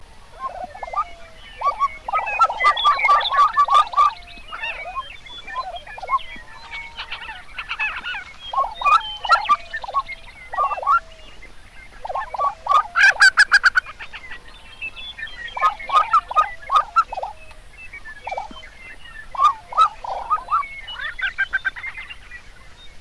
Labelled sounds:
Lesser Prairie Chicken (Tympanuchus pallidicinctus)
- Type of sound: lek sounds
- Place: Campo, CO, United States
- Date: 1998-04-05 07:00
- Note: ID certainty 100%. (Archiv. tape 75 side B track 1 seq. A)